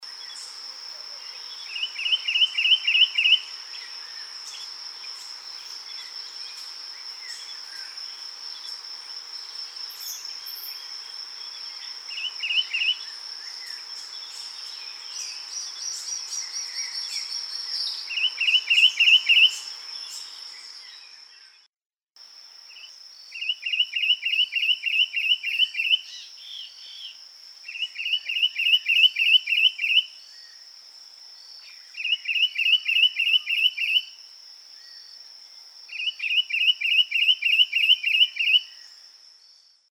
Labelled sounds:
Lemon-chested Greenlet (Hylophilus thoracicus)
- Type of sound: song
- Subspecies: thoracicus
- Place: Brazil RPPN Serra Bonita, Camacan, BA, Brazil
- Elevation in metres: 700
- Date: 2001-11-05 07:02